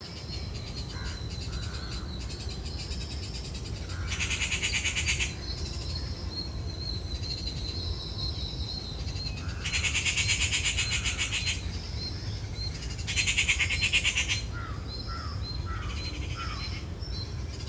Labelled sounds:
Rufous Treepie (Dendrocitta vagabunda)
- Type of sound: begging call, call
- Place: Chennai, Chennai, Tamil Nadu, India
- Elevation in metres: 10
- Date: 2018-08-18 07:00
- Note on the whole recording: It starts with what appears to be begging call by a juvenile following an adult. Numerous adults and juveniles are heard calling subsequently